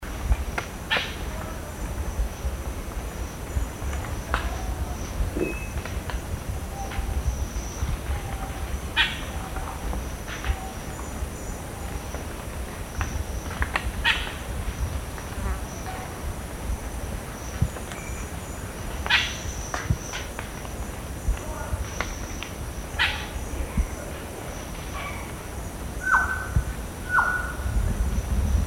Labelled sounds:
Makira Honeyeater (Meliarchus sclateri)
- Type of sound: call
- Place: mid Baranaigasi Ridge, Makira, Solomon Islands
- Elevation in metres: 500
- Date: 2006-11-28 14:00
- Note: Not seen. Tape ref. A 146-153